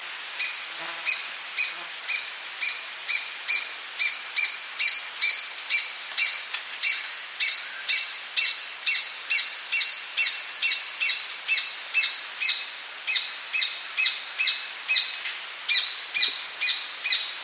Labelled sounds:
Paradise Jacamar (Galbula dea)
- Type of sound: call
- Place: Roura, Beauséjour, French Guiana
- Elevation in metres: 110
- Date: 2019-01-12 10:00